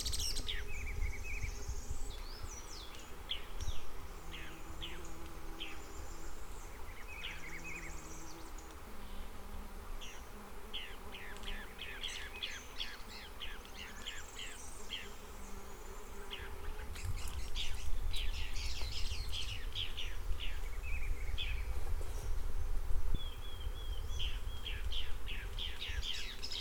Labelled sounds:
Three-striped Flycatcher (Conopias trivirgatus)
- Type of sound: song